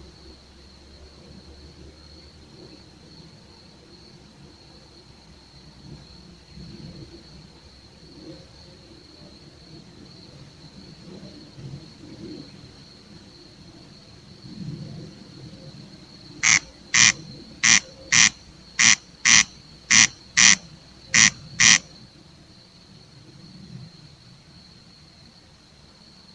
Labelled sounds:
Corn Crake (Crex crex)
- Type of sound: song